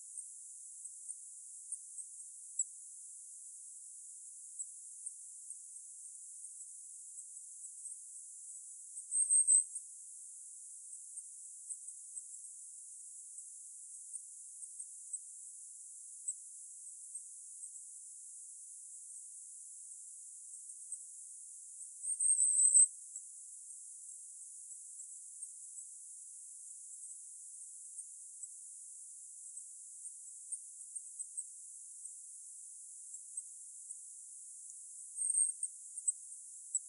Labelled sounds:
Goldcrest (Regulus regulus)
- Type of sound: call